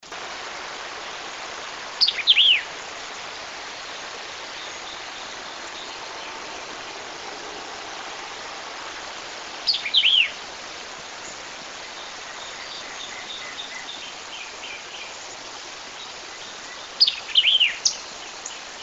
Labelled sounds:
White-eyed Vireo (Vireo griseus)
- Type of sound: song
- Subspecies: griseus
- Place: Emery Riverfront Park, Harriman, Tennessee, United States
- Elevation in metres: 100
- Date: 2008-05-20